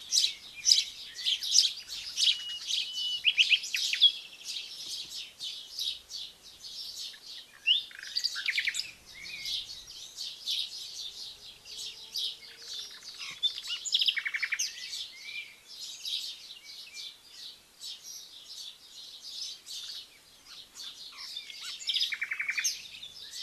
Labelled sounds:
House Sparrow (Passer domesticus)